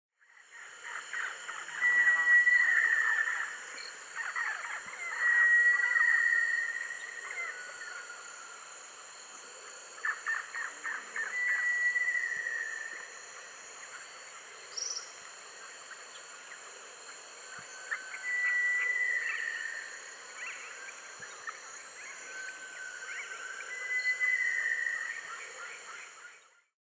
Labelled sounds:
Little Tinamou (Crypturellus soui)
- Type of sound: song
- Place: Mozeskreek area, W Suriname, Suriname
- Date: 2014-03-09 18:00